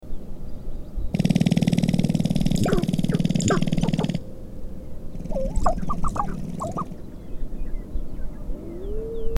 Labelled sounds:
Sharp-tailed Grouse (Tympanuchus phasianellus)
- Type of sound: Males at a lek, drumming, song
- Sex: male
- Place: Trapper Mine, Moffat Co., Colorado, United States
- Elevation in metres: 1900
- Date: 2015-04-24 07:18